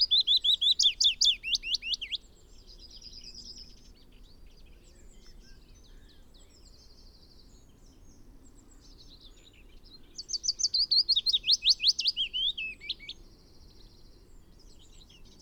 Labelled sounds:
Willow Warbler (Phylloscopus trochilus)